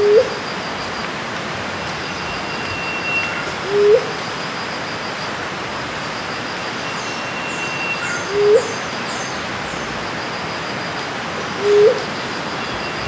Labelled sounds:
Wetar Ground Dove (Pampusana hoedtii)
- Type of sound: song